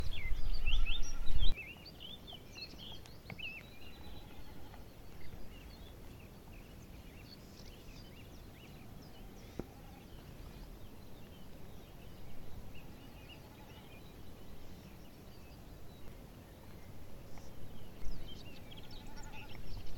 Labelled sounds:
Common Snipe (Gallinago gallinago)
- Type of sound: call, song
- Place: Altmarkkreis Salzwedel (near Klötze), Sachsen-Anhalt, Germany
- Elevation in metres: 60
- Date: 2021-05-03 07:30
- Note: Olympus LS-P2 - recording not modified. Only faint calls in the background. Location: nature reserve, lowlands, wet grounds